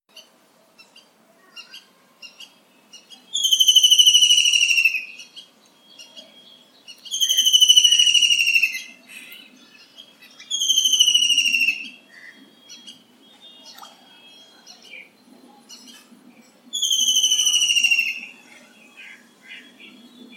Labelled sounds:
White-throated Kingfisher (Halcyon smyrnensis)
- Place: Dankuni, Hooghly, West Bengal, India
- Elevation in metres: 10
- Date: 2018-03-03 08:30